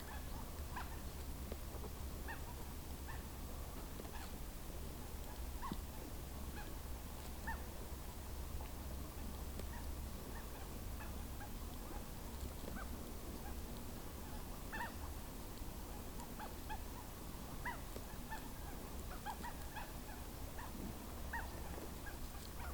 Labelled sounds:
Mandarin Duck (Aix galericulata)
- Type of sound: call